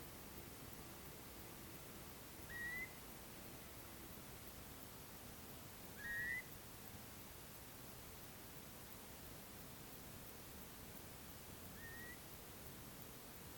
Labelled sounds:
Eurasian Curlew (Numenius arquata)
- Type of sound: nocturnal flight call
- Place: Great Britain (near Dunfermline), Fife, Scotland, United Kingdom
- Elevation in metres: 80
- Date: 2022-04-10 02:27